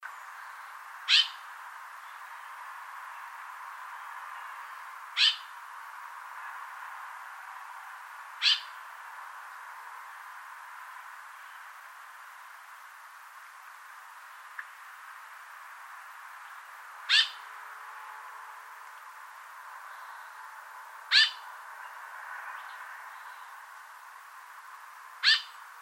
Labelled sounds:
Austral Thrush (Turdus falcklandii)
- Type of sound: call
- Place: Estación Biológica Senda Darwin, Chiloé, Los Lagos, Chile
- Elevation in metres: 30
- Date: 2015-04-23 08:00